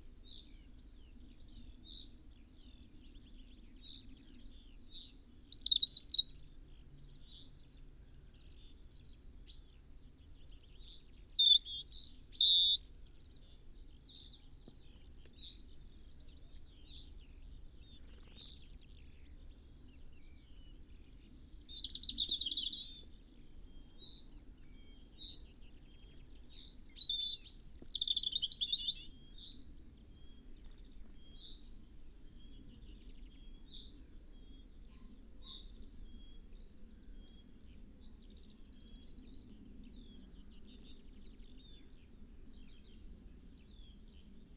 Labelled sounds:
European Robin (Erithacus rubecula)
- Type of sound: song